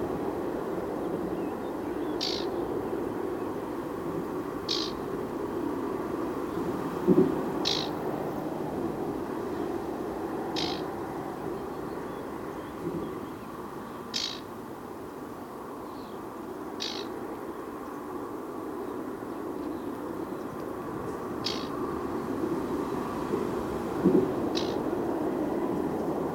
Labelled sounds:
Marsh Warbler (Acrocephalus palustris)